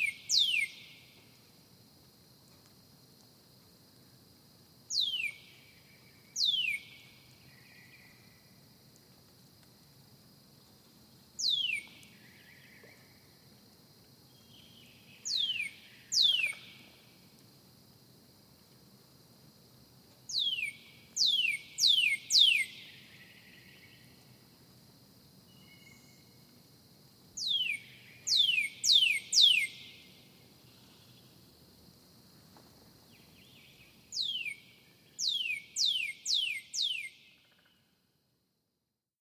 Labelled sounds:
Northern Cardinal (Cardinalis cardinalis)
- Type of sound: song